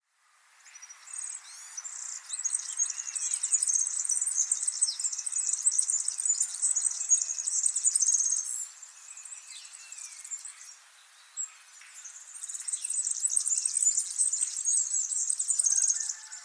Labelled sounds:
European Serin (Serinus serinus)
- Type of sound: song
- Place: Briteiros (Santo Estêvão), Guimarães, Braga, Portugal
- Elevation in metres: 130
- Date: 2022-03-05 14:46